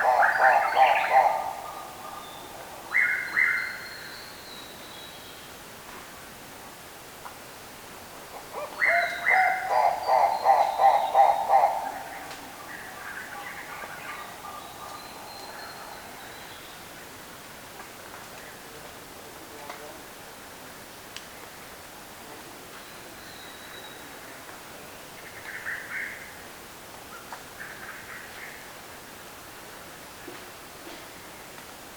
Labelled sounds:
Livingstone's Turaco (Tauraco livingstonii)
- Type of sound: song